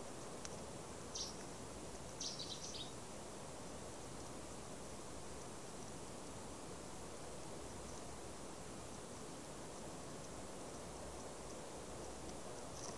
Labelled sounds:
Cetti's Warbler (Cettia cetti)
- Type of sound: song